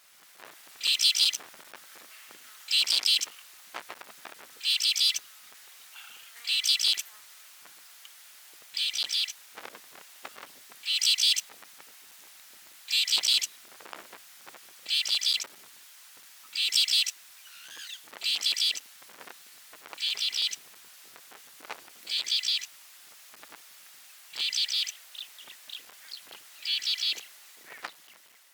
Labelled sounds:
Somali Fiscal (Lanius somalicus)
- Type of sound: call
- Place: Sharmaark area, Woqooyi Galbeed, Somaliland, Somalia
- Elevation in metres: 1200
- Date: 2014-04-04 08:15